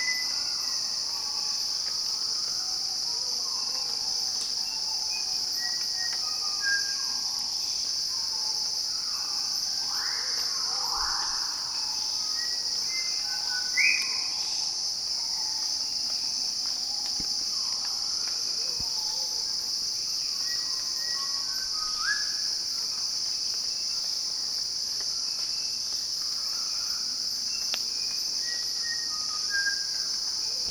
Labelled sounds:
Arafura Shrikethrush (Colluricincla megarhyncha)
- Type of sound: song